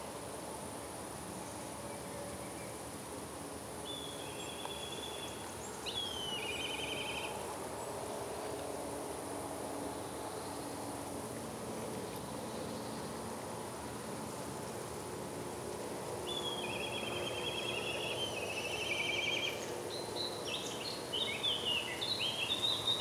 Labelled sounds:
Black Kite (Milvus migrans)
- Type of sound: call